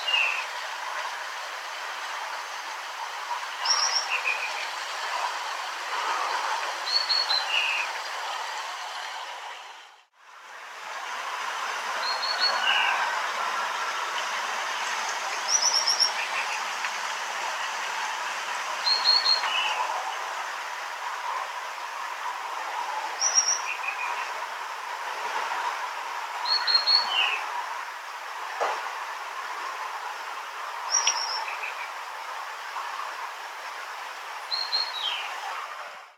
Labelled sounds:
African Grey Flycatcher (Melaenornis microrhynchus)
- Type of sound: song